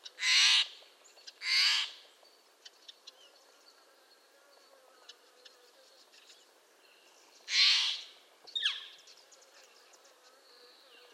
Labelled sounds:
Steller's Jay (Cyanocitta stelleri)
- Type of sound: call